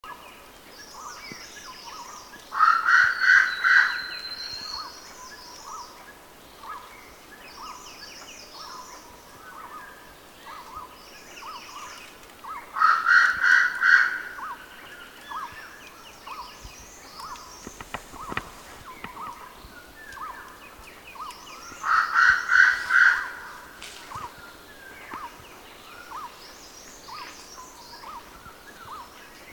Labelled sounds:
Grey Peacock-Pheasant (Polyplectron bicalcaratum)
- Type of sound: call
- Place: Chong Yen, Mae Wong NP, Thailand
- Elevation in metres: 1340
- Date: 2014-03-07 08:00
- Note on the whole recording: One in valley just below summit of Chong Yen